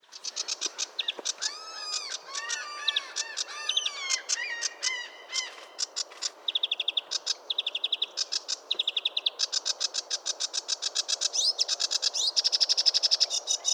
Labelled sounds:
Sedge Warbler (Acrocephalus schoenobaenus)
- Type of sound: song
- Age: adult
- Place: TISNES, TROMSOE, Norway
- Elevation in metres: 5
- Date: 2021-06-12 01:00
- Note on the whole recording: Mixpre3 II Telinga MK2 singing in Heracleum tromsoensis